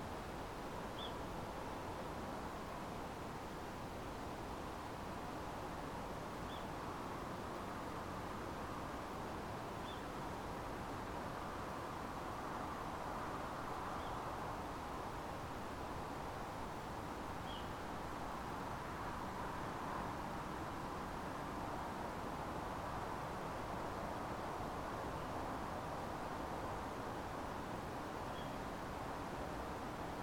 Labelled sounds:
Tawny Owl (Strix aluco)
- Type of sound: call